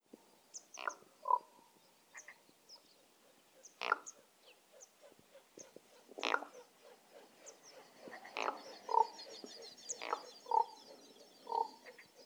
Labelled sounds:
Northern Raven (Corvus corax)
- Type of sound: call
- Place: Khurkh Bird Ringing Station, Binder, Khentii, Mongolia
- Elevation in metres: 1100
- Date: 2018-09-18 08:00